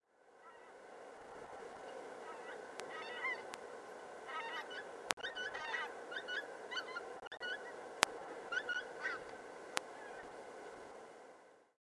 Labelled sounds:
Greater White-fronted Goose (Anser albifrons)
- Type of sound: nocturnal flight call
- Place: Landsort, Nynäshamn Municipality, Stockholms län, Sweden
- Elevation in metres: 10
- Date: 2021-04-23 21:30